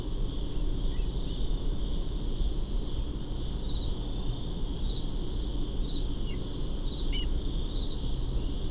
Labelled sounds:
Rose-breasted Grosbeak (Pheucticus ludovicianus)
- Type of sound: nocturnal flight call
- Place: Elkins Park, PA, United States
- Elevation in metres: 60
- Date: 2022-09-16 01:18